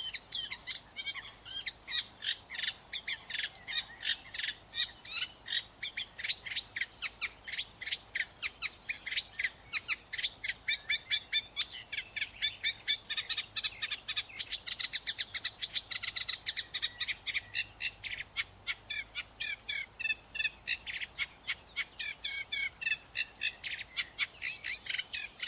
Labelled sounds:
Eurasian Reed Warbler (Acrocephalus scirpaceus)
- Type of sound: song